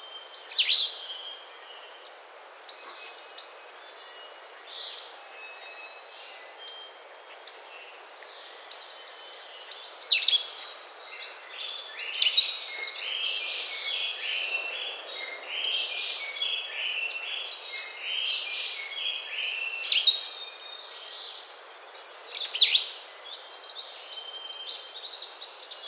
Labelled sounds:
Yellow-winged Vireo (Vireo carmioli)
- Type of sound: song